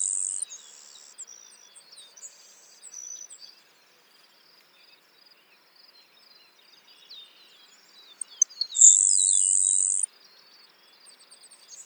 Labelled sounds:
Grasshopper Sparrow (Ammodramus savannarum)
- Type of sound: song